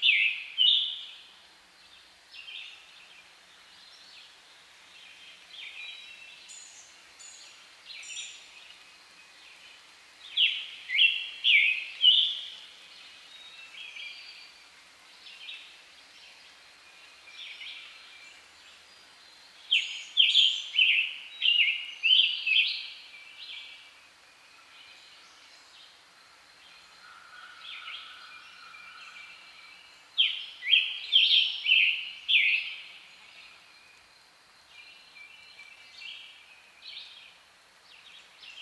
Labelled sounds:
Scarlet Tanager (Piranga olivacea)
- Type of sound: song